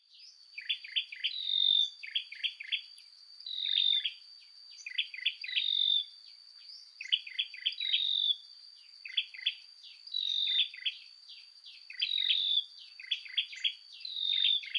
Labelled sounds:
Dark-necked Tailorbird (Orthotomus atrogularis)
- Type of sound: song
- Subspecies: nitidus
- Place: Nong Pen (north), Vientiane Prefecture, Laos
- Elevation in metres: 180
- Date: 2020-05-10 08:00
- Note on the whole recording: At least two birds duetting, probably a pair